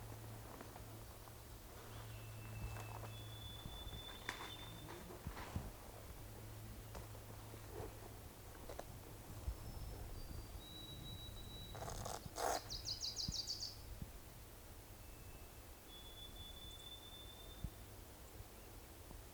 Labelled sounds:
White-throated Sparrow (Zonotrichia albicollis)
- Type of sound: song